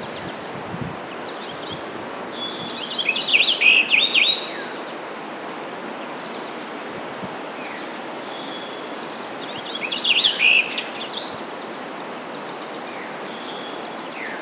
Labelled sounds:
Purple Finch (Haemorhous purpureus)
- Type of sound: song